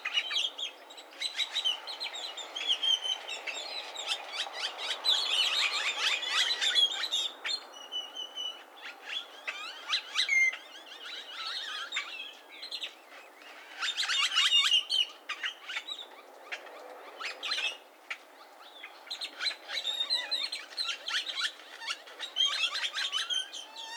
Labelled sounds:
Great-tailed Grackle (Quiscalus mexicanus)